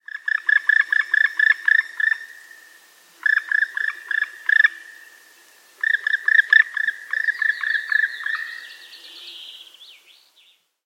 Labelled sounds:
Black Woodpecker (Dryocopus martius)
- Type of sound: call
- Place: Namsskogan, Nord-Trøndelag, Norway
- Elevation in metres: 280
- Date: 2018-05-28 17:30